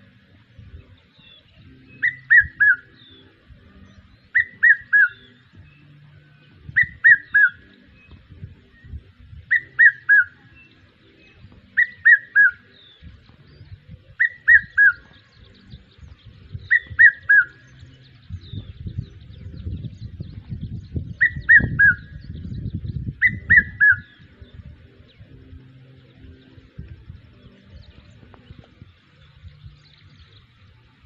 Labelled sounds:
Red-chested Cuckoo (Cuculus solitarius)
- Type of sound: song